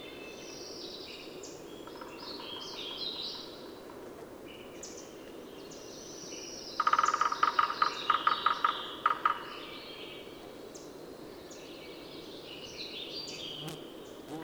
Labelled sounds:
Red-naped Sapsucker (Sphyrapicus nuchalis)
- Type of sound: drumming